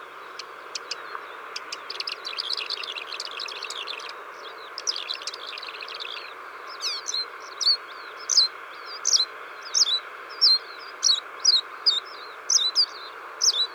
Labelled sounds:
Mediterranean Short-toed Lark (Alaudala rufescens)
- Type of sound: song